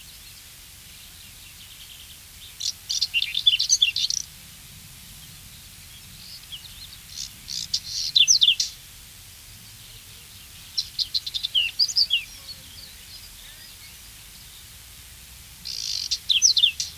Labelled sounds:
Whinchat (Saxicola rubetra)
- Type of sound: song